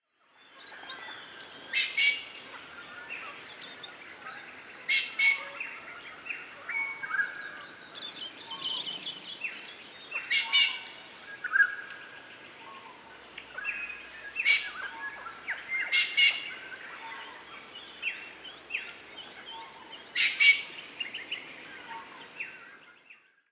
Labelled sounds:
Brown Honeyeater (Lichmera indistincta)
- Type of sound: call
- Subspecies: ocularis
- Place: Eurimbula, Gladstone Regional, Queensland, Australia
- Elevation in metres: 10
- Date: 2018-09-09 08:30